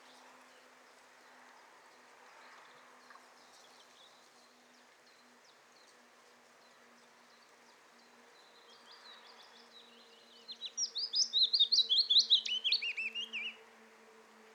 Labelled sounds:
Willow Warbler (Phylloscopus trochilus)
- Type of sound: song